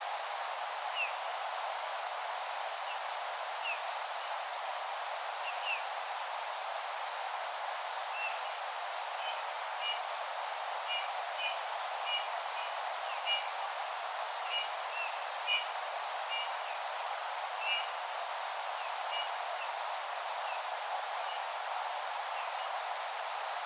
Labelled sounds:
Eurasian Bullfinch (Pyrrhula pyrrhula)
- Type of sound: call, song
- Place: Augsburg, Siebentischwald, Siebenbrunner Quellflur (north), Germany
- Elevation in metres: 490
- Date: 2012-12-25 08:00
- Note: " ...& trumpet call" -- in mixed forest at a 'little heath under care' - sound was trapped ...habi: '7-que.North hl.aben'